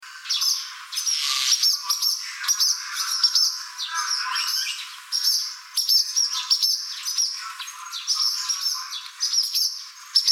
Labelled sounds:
Barn Swallow (Hirundo rustica)
- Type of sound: alarm call
- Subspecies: gutturalis
- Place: Hangzhou Shi, Zhejiang Sheng, China
- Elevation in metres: 120
- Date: 2013-04-22 11:00